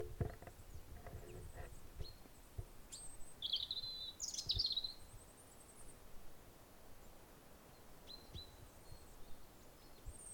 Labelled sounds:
European Robin (Erithacus rubecula)
- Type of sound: song
- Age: adult
- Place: Kinloch, Isle of Rum, Scotland, United Kingdom
- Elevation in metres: 10
- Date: 2021-03-20 09:39